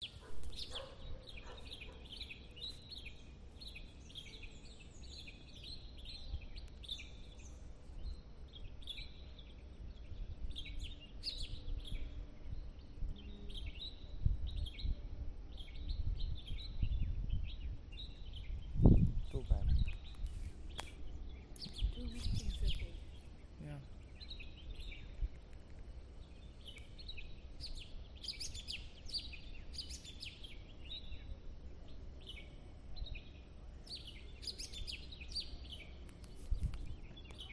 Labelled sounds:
Jerdon's Leafbird (Chloropsis jerdoni)
- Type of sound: aberrant, call
- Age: adult
- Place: Karnataka, India
- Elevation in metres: 22
- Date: 2020-02-20 10:30